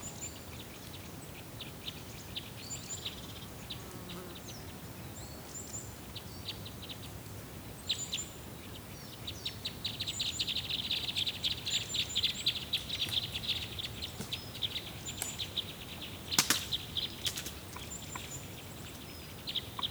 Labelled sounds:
Red Crossbill (Loxia curvirostra)